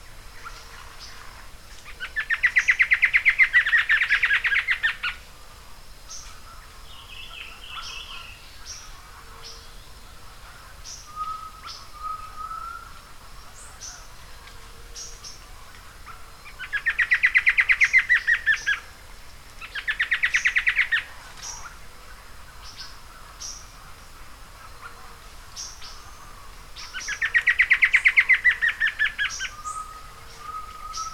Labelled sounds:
Large-billed Antwren (Herpsilochmus longirostris)
- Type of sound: ID certainty 100%. (Archiv. tape 378 side B track 37 seq. C)